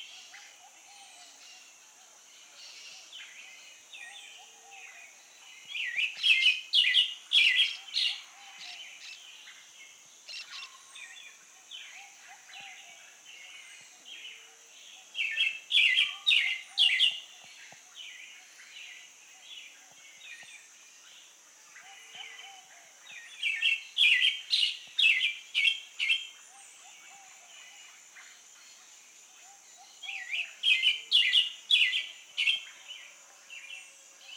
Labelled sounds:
Black-billed Thrush (Turdus ignobilis)